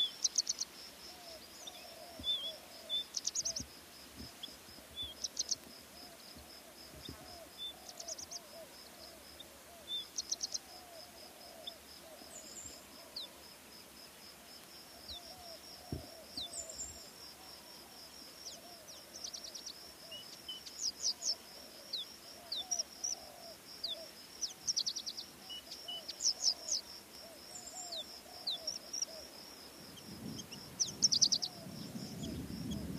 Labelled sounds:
Horsfield's Bush Lark (Mirafra javanica)